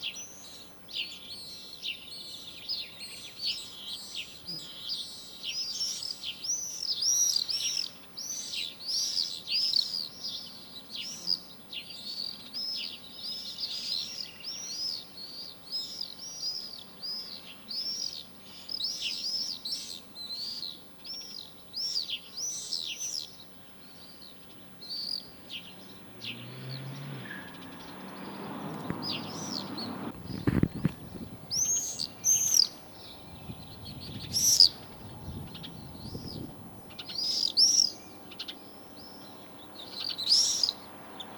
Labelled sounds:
Pallid Swift (Apus pallidus)
- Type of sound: flight call